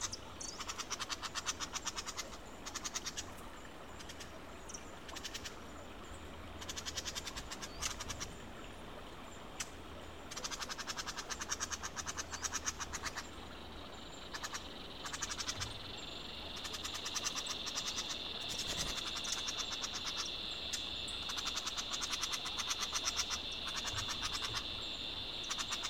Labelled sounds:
Yellow-throated Scrubwren (Neosericornis citreogularis)